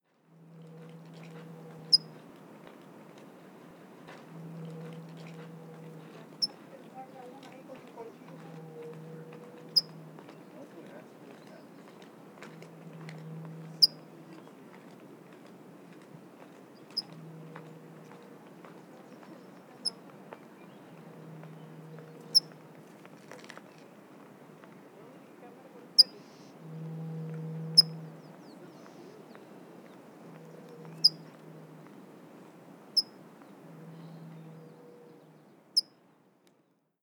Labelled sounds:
California Towhee (Melozone crissalis)
- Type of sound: call
- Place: California, San Luis Obispo County, California, United States
- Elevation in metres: 40
- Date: 2017-06-17 16:37
- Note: Chaparral habitat. Nice fog horn in the background. Recorded with my ME 66 Sennheiser mic, PMD 661 Marantz recorder